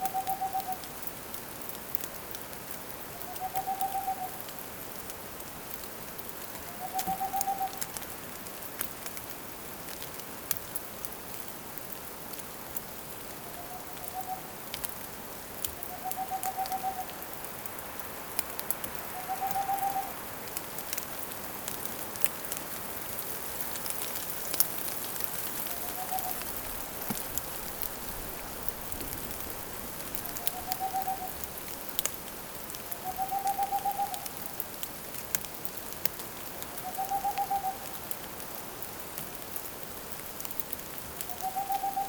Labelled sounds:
Boreal Owl (Aegolius funereus)
- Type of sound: song